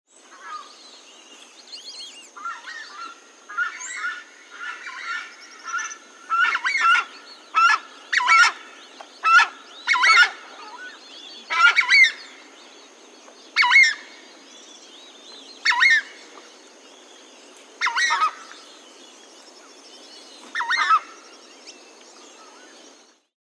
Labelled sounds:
Southern Screamer (Chauna torquata)
- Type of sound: call
- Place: La Verde, Estancia El Cutal, Beni Department, Bolivia
- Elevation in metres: 140
- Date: 2016-09-02 18:00
- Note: Flight calls from a pair as they flew over a shallow lake at dusk